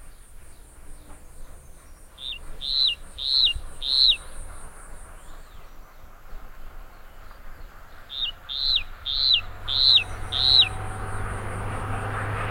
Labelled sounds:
Javan Bush Warbler (Locustella montis)